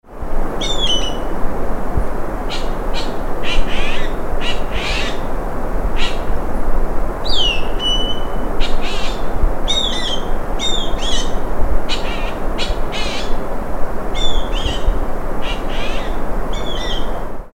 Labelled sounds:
Southern Mountain Cacique (Cacicus chrysonotus)
- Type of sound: call?
- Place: Jocha, Marcapata, Cusco, Peru
- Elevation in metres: 3100
- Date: 2008-05-05 9:00